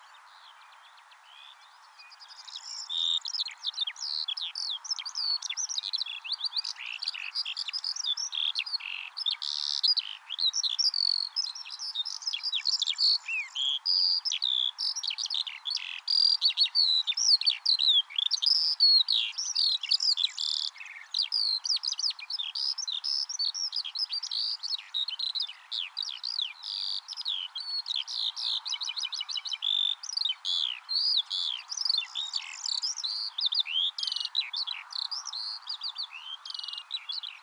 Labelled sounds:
Eurasian Skylark (Alauda arvensis)
- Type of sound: song
- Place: Réserve du GONm (near Saint-Sylvain), Calvados, Normandy, France
- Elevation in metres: 60
- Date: 2024-04-13 10:22